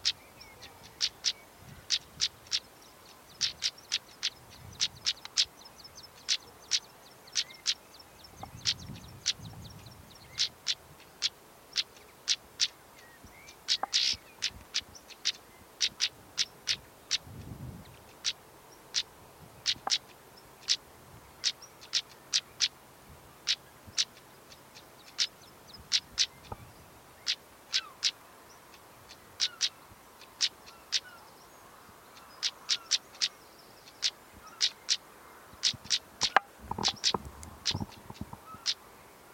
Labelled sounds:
European Stonechat (Saxicola rubicola)
- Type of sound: alarm call